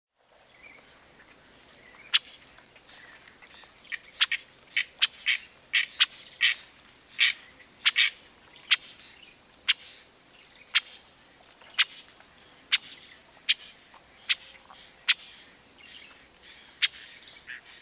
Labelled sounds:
Orchard Oriole (Icterus spurius)
- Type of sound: call
- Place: River Lakes Conservation Area near Viera, Brevard Co, Florida, United States
- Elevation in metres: 0
- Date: 2015-08-24 07:57